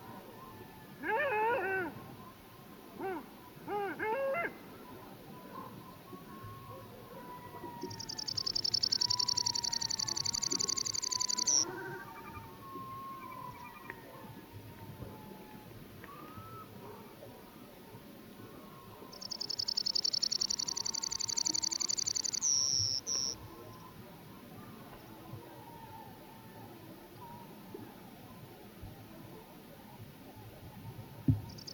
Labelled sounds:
Pechora Pipit (Anthus gustavi)
- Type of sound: song